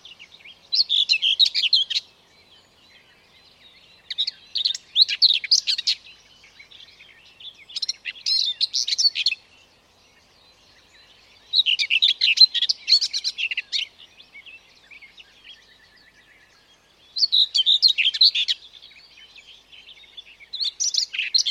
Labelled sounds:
Common Whitethroat (Curruca communis)
- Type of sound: song